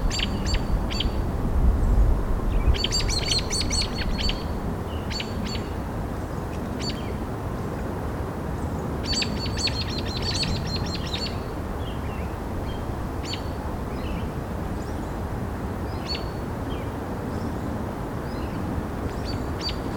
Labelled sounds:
American Robin (Turdus migratorius)
- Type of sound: call